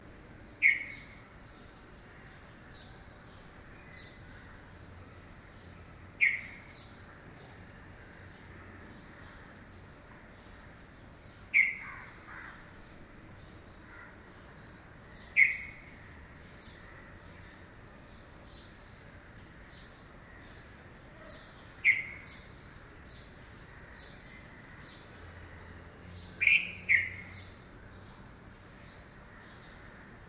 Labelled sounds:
Red-vented Bulbul (Pycnonotus cafer)
- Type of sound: song
- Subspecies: bengalensis
- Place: Calcutta, Tollygunge, India
- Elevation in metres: 10
- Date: 2013-03-03 05:30
- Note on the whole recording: Bird perched on an electric wire. Singing alone before sunrise when it's still dark